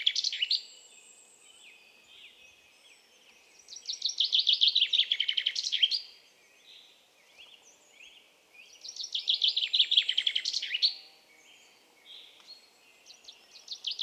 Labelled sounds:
Common Chaffinch (Fringilla coelebs)
- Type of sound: song